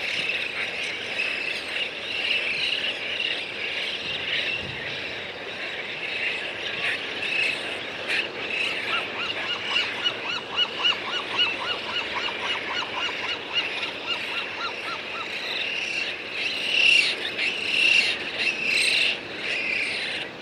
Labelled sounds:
Cassin's Auklet (Ptychoramphus aleuticus)
- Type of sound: song